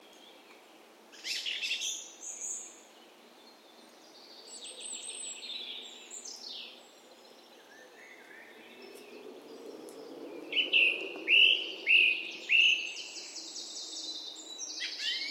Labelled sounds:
Song Thrush (Turdus philomelos)
- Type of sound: song
- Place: Vouillé, Vienne, Nouvelle-Aquitaine, France
- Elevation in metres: 140
- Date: 2020-05-17 10:30
- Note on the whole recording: Mixed forest (mainly oaks and beeches)